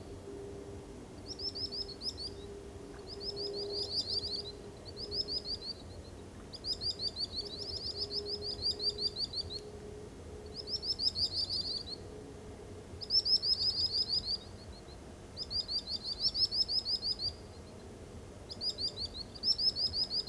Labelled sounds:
Common Sandpiper (Actitis hypoleucos)
- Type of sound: call